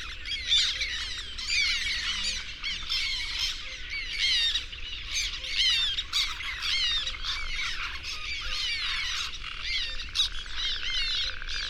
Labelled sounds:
Black Tern (Chlidonias niger)